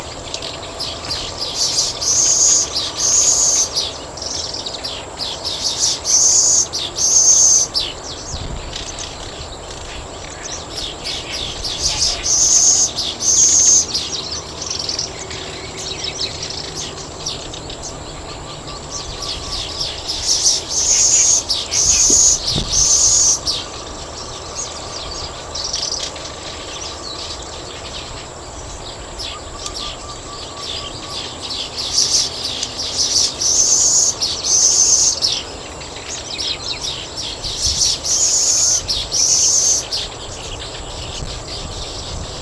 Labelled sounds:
Asian Golden Weaver (Ploceus hypoxanthus)
- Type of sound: call
- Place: Lat Krabang, Thailand
- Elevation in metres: 0
- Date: 2019-03-23 08:00